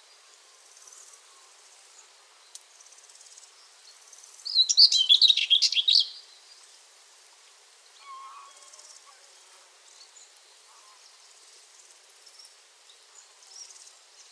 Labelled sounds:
Common Whitethroat (Curruca communis)
- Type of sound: song